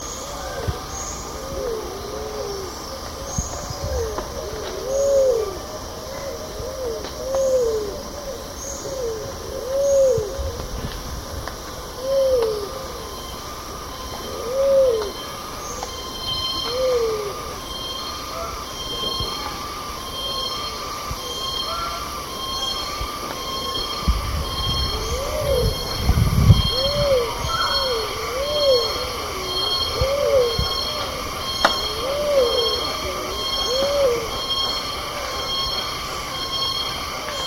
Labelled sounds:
Orange-bellied Fruit Dove (Ptilinopus iozonus)
- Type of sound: song
- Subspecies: jobiensis
- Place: Waropen Atas, Papua, Indonesia
- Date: 2007-05-03 08:45